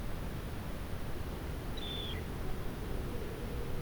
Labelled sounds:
Water Rail (Rallus aquaticus)
- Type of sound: nocturnal flight call
- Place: Gmina Kowal (near Stawek), włocławski, Kujawsko-Pomorskie, Poland
- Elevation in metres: 70
- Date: 2020-09-19 05:00